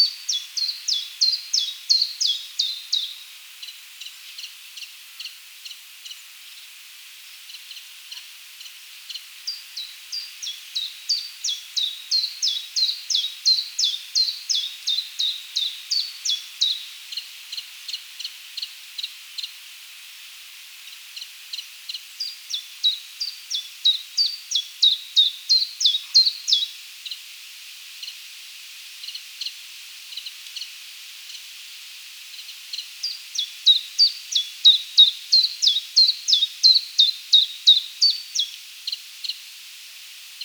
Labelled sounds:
Common Chiffchaff (Phylloscopus collybita)
- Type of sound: song